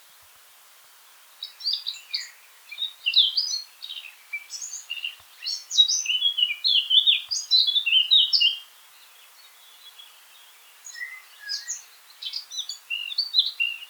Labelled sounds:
Eurasian Blackcap (Sylvia atricapilla)
- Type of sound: song
- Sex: male
- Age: adult
- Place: Gmina Podegrodzie (near Stary Sącz), nowosądecki, Małopolskie, Poland
- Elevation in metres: 300
- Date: 2020-05-30 07:30